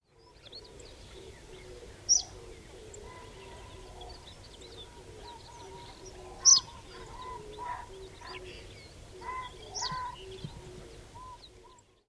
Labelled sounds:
Pallas's Reed Bunting (Emberiza pallasi)
- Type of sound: call
- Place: Muraviovka Park, Russian Federation
- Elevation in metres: 120
- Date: 2016-05-03 05:48